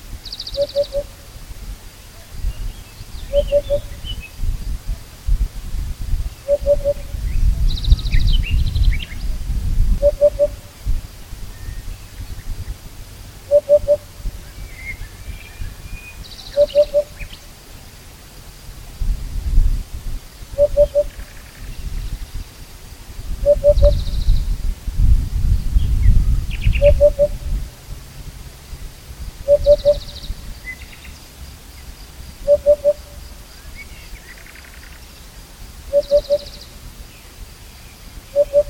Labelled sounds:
Eurasian Hoopoe (Upupa epops)
- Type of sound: song